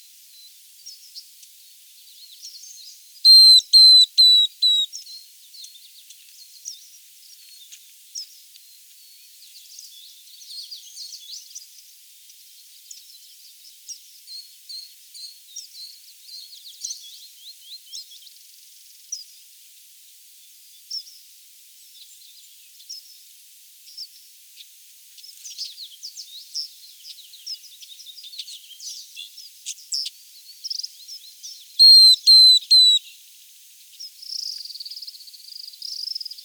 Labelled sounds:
Northern Beardless Tyrannulet (Camptostoma imberbe)
- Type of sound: song
- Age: adult
- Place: Topolobampo, Ahome, Sinaloa, Mexico
- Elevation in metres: 40
- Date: 2020-06-03 07:00